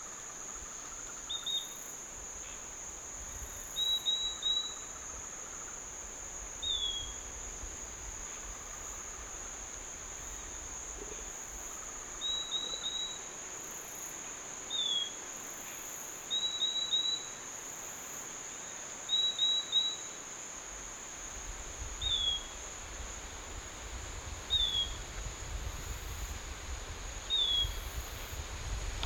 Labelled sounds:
Purple-throated Euphonia (Euphonia chlorotica)